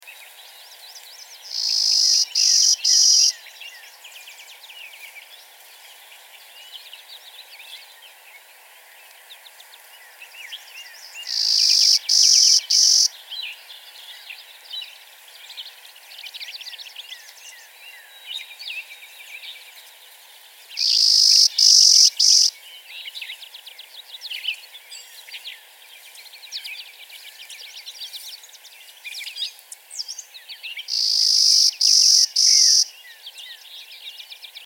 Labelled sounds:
Clay-colored Sparrow (Spizella pallida)
- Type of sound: song
- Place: Grey Cloud Dunes SNA, Washington, Minnesota, United States
- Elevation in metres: 220
- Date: 2012-06-01 06:30
- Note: Natural song from small tree on a grassy hilltop. Seen. Same individual as XC102964